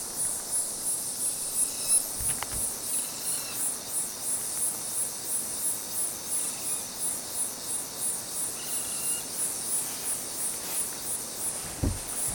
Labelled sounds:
Boat-billed Flycatcher (Megarynchus pitangua)
- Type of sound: call
- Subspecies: mexicanus
- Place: Durika Foothills, Costa Rica
- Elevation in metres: 1400
- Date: 2020-03-08 06:00